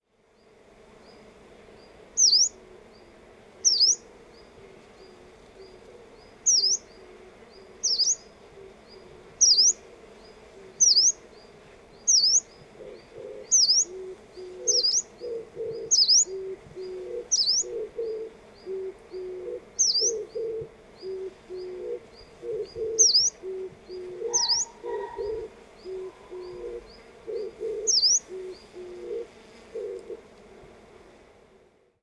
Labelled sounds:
Yellow-browed Warbler (Phylloscopus inornatus)
- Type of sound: call
- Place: Muraviovka Park, Russian Federation
- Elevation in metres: 120
- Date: 2016-05-05 17:22